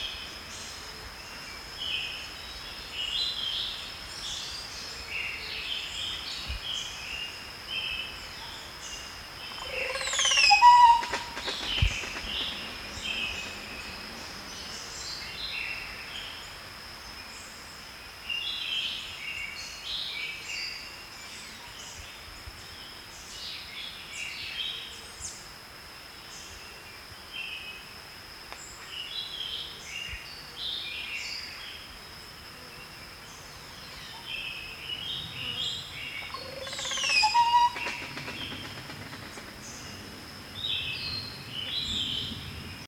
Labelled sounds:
Crested Oropendola (Psarocolius decumanus)
- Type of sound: song